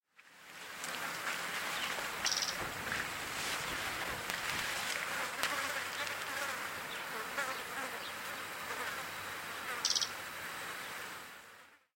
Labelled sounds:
Red-breasted Flycatcher (Ficedula parva)
- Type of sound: call
- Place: Qatbit Central Desert, Oman
- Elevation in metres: 160
- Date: 2014-10-30 17:11